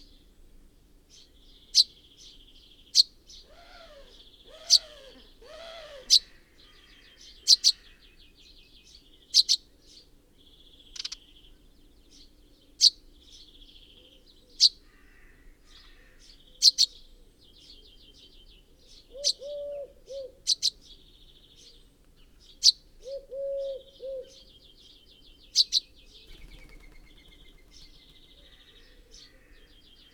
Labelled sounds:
Eurasian Tree Sparrow (Passer montanus)
- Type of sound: call